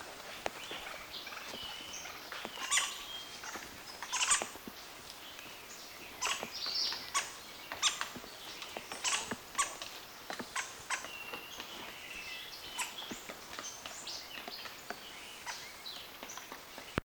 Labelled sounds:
Pale-billed Woodpecker (Campephilus guatemalensis)
- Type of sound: call